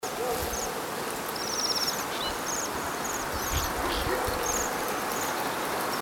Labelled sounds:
Bohemian Waxwing (Bombycilla garrulus)
- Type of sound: call
- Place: Vyborgsky District, Leningradskaya oblast', Russian Federation
- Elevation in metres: 60
- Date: 2018-03-29 17:30